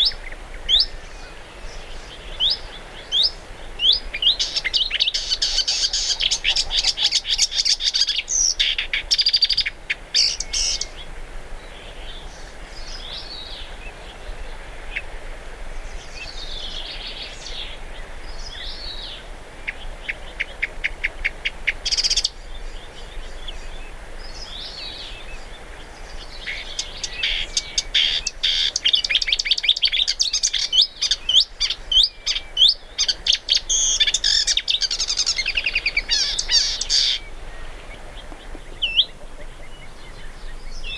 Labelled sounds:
Marsh Warbler (Acrocephalus palustris)
- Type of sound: song